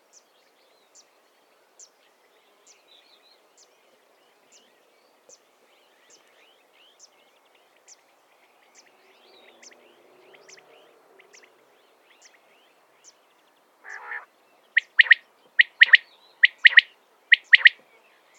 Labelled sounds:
Common Quail (Coturnix coturnix)
- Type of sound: song